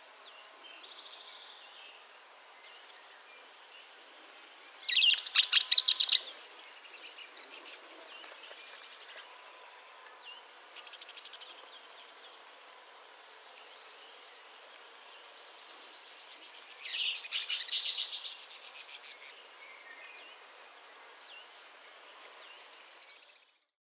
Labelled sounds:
Rufous-crowned Sparrow (Aimophila ruficeps)
- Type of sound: song